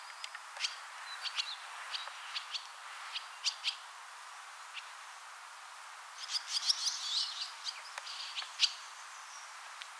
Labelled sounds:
Barn Swallow (Hirundo rustica)
- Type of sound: call
- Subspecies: tytleri
- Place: Rechka Mishiha village at Baikal Ringing Station, Tankhoy, Irkutsk, Russian Federation
- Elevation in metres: 461
- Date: 2018-05-27 13:50